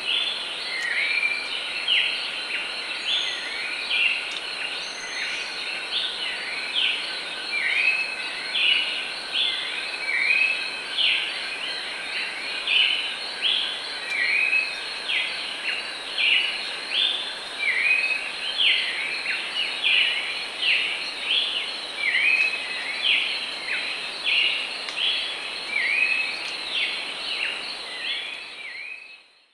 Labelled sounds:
Horsfield's Babbler (Malacocincla sepiaria)
- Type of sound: song